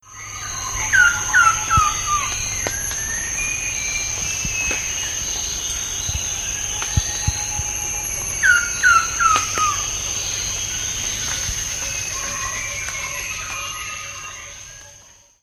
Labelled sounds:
Cinnamon-rumped Trogon (Harpactes orrhophaeus)
- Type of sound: song
- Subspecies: orrhophaeus
- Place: Taman Negara, Pahang, Malaysia
- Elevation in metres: 100
- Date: 2017-09-02 07:00